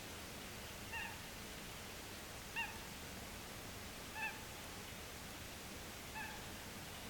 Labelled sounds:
Eurasian Coot (Fulica atra)
- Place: Arrondissement de Mulhouse (near Hagenthal-le-Haut), Haut-Rhin, Grand Est, France
- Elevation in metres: 380
- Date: 2024-02-14 03:00